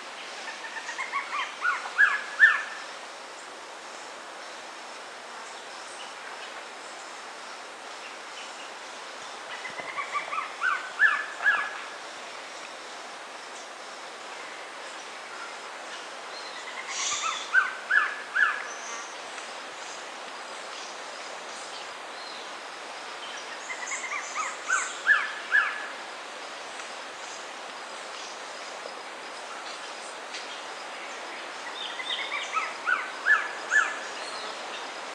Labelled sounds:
Greyish Mourner (Rhytipterna simplex)
- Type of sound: call